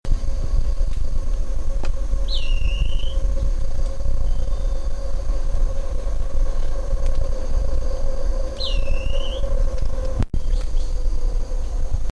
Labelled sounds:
Fuscous Flycatcher (Cnemotriccus fuscatus)
- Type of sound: song
- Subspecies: duidae
- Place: Allpahuayo-Mishana Reserve, Loreto, Peru
- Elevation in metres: 200
- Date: 2005-07-26 7:05
- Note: Sp. nov.? Tentatively called Chamizal Fuscous Flycatcher. Chamizal is the type of forest